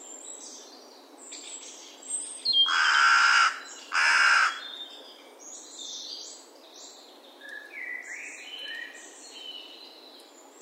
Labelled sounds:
Carrion Crow (Corvus corone)
- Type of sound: call